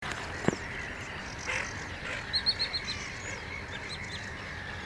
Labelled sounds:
Tufted Duck (Aythya fuligula)
- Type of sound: flight call
- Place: Alatyr, Russian Federation
- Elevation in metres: 80
- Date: 2018-05-23 04:30